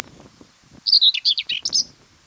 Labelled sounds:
Common Whitethroat (Curruca communis)
- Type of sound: song
- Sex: male
- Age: adult
- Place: Pennington Marshes, United Kingdom
- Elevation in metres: 0
- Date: 2020-06-14 13:00
- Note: High pass filter used and recording amplified. Recorded on a Tascam DR-05X